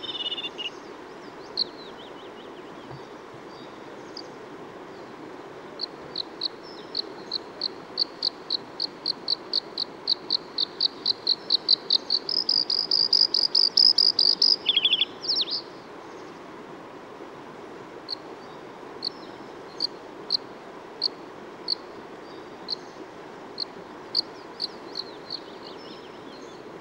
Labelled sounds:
Bluethroat (Luscinia svecica)
- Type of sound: song